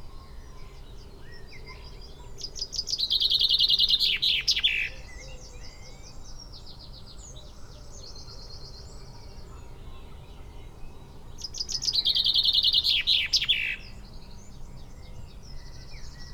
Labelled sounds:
Common Chaffinch (Fringilla coelebs)
- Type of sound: song